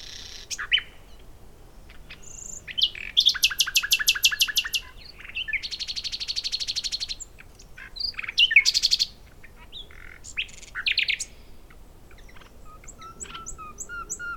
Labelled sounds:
Common Nightingale (Luscinia megarhynchos)
- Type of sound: song